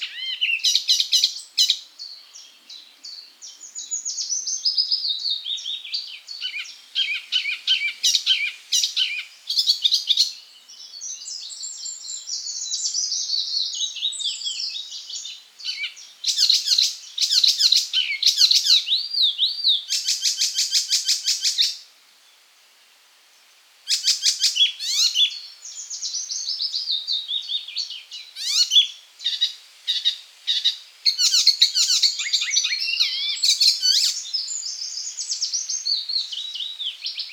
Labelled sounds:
Icterine Warbler (Hippolais icterina)